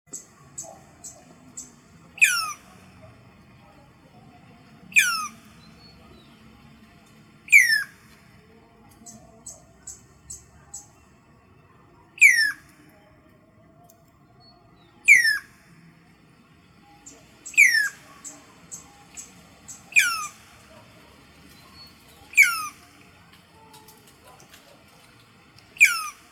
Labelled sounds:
Chestnut-crowned Antpitta (Grallaria ruficapilla)
- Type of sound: alarm call
- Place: Cajicá, Cajicá, Cundinamarca, Colombia
- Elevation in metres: 2600
- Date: 2019-11-14 07:00